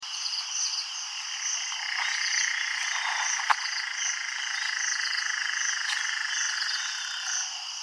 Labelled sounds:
Double-toothed Barbet (Lybius bidentatus)
- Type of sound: call
- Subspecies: aequatorialis
- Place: Gwassi Hills (western foothills), Nyanza, Kenya
- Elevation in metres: 1150
- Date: 2016-10-29 09:00